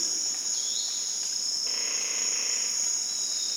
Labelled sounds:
Forest Elaenia (Myiopagis gaimardii)
- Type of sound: call
- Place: Cabo Frio, Amazonas, Brazil
- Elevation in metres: 140
- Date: 2018-06-28 06:22